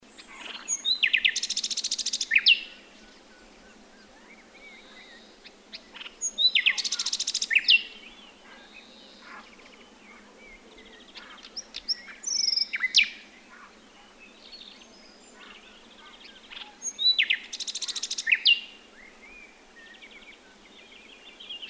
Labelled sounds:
Common Nightingale (Luscinia megarhynchos)
- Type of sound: song
- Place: Ervedal, Avis, Portalegre, Portugal
- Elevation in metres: 200
- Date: 2019-04-16 09:00